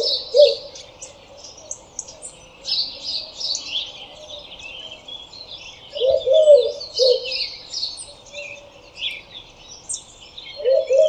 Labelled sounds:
Eurasian Collared Dove (Streptopelia decaocto)
- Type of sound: call